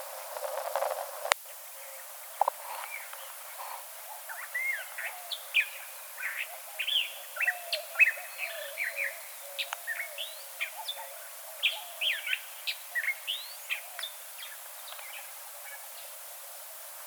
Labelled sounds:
Ocellated Thrasher (Toxostoma ocellatum)
- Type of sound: song